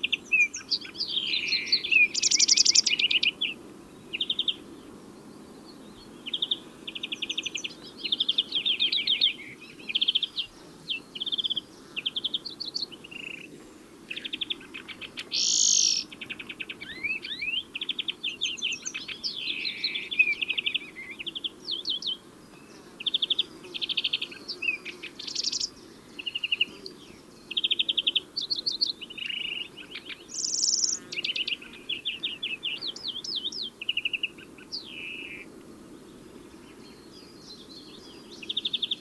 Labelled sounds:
European Greenfinch (Chloris chloris)
- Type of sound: song